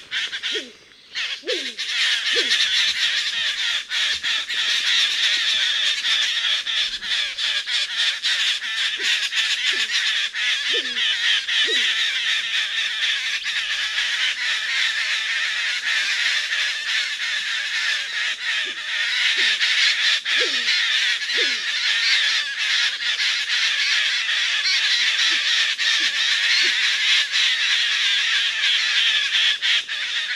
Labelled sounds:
San Blas Jay (Cyanocorax sanblasianus)
- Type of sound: call